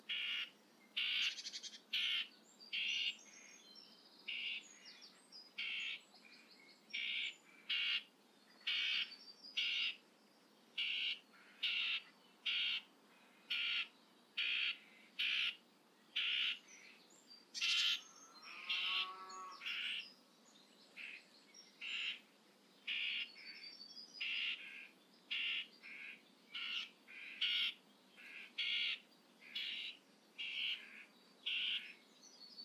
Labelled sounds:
Common Whitethroat (Curruca communis)
- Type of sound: call
- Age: adult
- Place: Oder-Spree (near Storkow (Mark)), Brandenburg, Germany
- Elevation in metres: 40
- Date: 2020-06-18 06:05